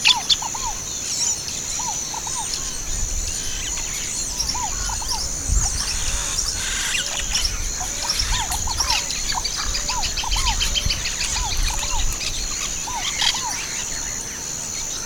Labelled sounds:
Scaled Dove (Columbina squammata)
- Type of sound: song
- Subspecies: ridgwayi
- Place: Hato Corozal, Casanare, Colombia
- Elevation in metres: 200
- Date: 2014-06-28 06:07